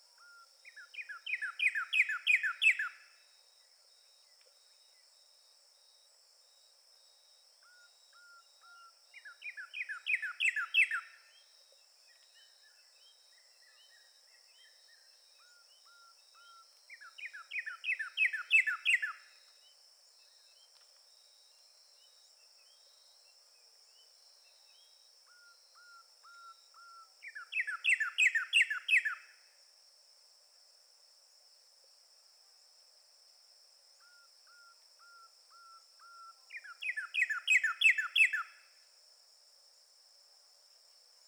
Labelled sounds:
White-browed Robin-Chat (Cossypha heuglini)
- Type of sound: song